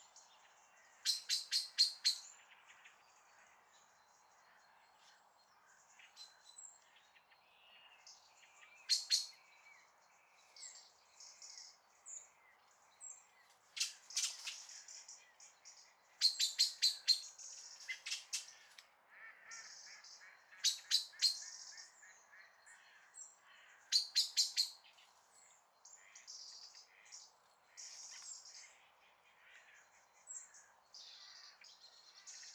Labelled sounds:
Common Blackbird (Turdus merula)
- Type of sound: alarm call